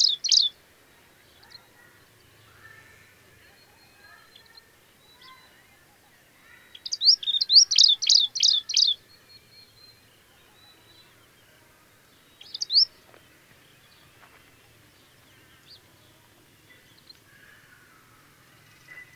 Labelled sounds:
Rufous-fronted Prinia (Prinia buchanani)